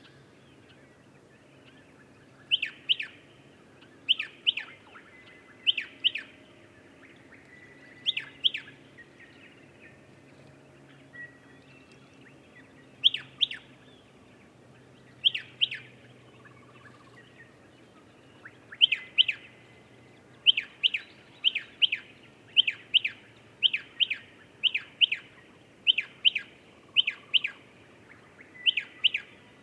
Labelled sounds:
Striated Pardalote (Pardalotus striatus)
- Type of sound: song